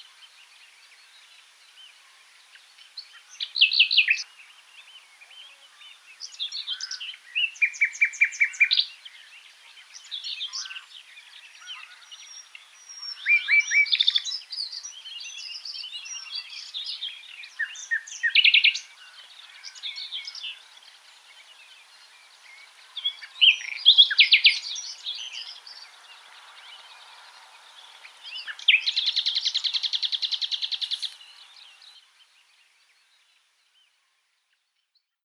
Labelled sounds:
Common Nightingale (Luscinia megarhynchos)
- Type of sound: song